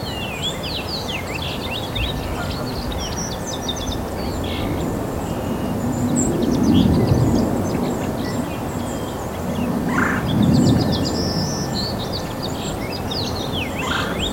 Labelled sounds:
Red Fox Sparrow (Passerella iliaca)
- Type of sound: call